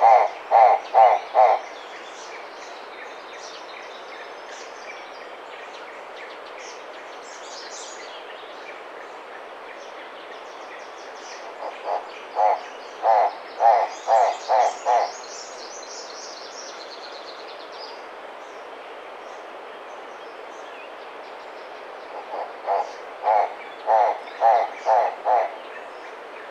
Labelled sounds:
Hartlaub's Turaco (Tauraco hartlaubi)
- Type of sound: song